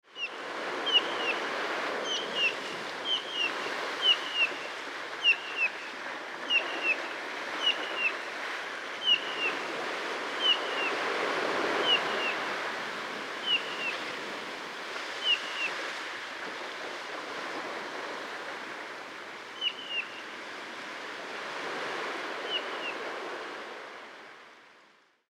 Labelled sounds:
Beach Kingfisher (Todiramphus saurophagus)
- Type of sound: call
- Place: Waigeo, Raja Ampat Islands, West Papua, Indonesia
- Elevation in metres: 750
- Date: 2014-12-27 12:30